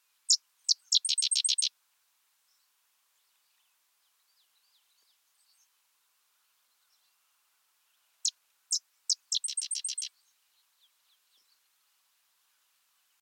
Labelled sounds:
Sedge Wren (Cistothorus stellaris)